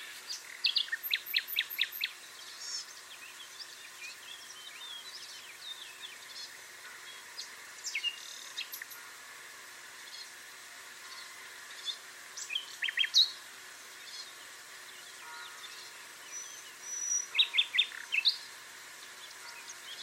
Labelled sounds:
Common Nightingale (Luscinia megarhynchos)
- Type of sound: song